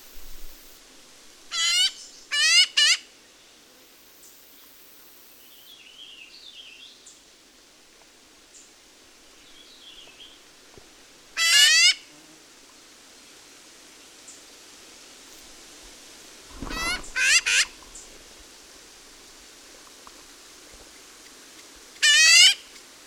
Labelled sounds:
Black-billed Magpie (Pica hudsonia)
- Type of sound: call